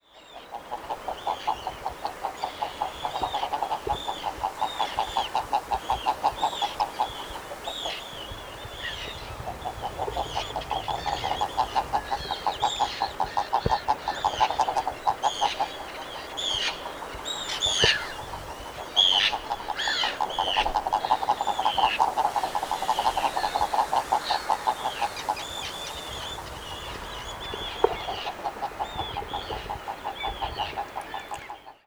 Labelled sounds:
Common Eider (Somateria mollissima)
- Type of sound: call
- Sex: female
- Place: Lågskär, Lemland, Finland
- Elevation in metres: 10
- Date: 2014-06-22 06:30
- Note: Common breeder in the island